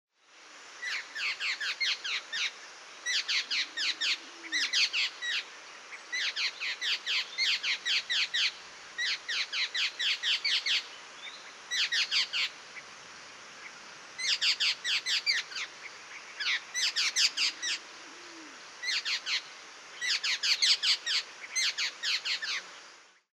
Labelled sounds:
Orange-billed Babbler (Argya rufescens)
- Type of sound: call
- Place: Kudawa area, Sri Lanka
- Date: 2016-03-29 16:00